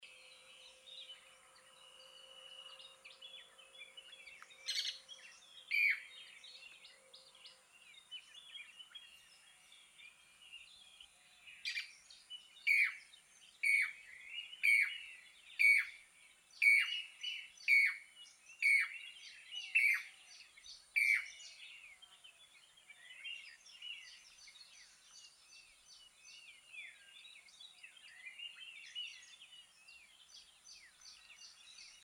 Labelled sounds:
Jacobin Cuckoo (Clamator jacobinus)
- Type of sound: call
- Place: Pale-Velsao, Goa, India
- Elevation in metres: 10
- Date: 2017-07-29 07:47